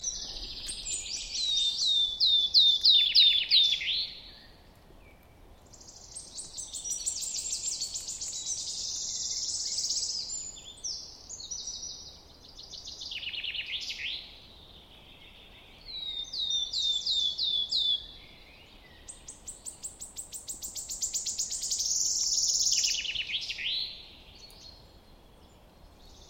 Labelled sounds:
Wood Warbler (Phylloscopus sibilatrix)
- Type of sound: song
- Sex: male
- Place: Vouillé, Vienne, Nouvelle-Aquitaine, France
- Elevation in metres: 140
- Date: 2017-04-17 08:00